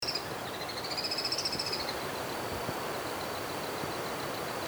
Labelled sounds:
Gold-ringed Tanager (Bangsia aureocincta)
- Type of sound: song
- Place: RNA Las Tangaras, Choco, Colombia
- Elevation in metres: 750
- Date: 2014-03-06 12:30